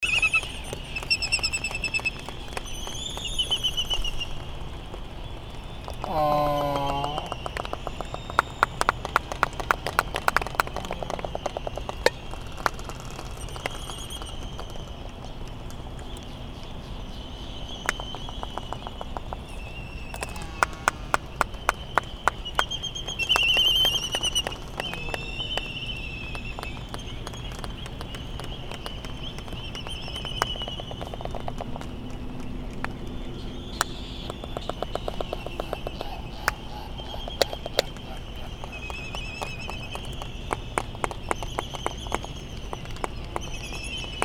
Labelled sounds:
Laysan Albatross (Phoebastria immutabilis)
- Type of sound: call, song, bill clappering
- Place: Sand Island Midway Atoll, United States
- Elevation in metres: 10
- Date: 2012-03-13 06:10